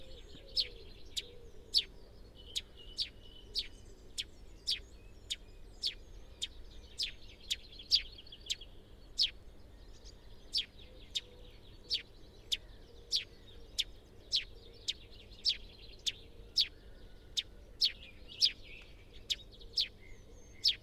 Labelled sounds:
Eurasian Tree Sparrow (Passer montanus)
- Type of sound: call
- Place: Ryedale District (near Helperthorpe), North Yorkshire, England, United Kingdom
- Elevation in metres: 80
- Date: 2016-04-24 06:10
- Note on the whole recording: Tree sparrow call ... not filtered ... parabolic ... background noise ... plus dog walker